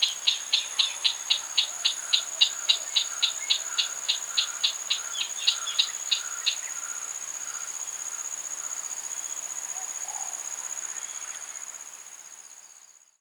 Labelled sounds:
Slaty-breasted Rail (Lewinia striata)
- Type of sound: call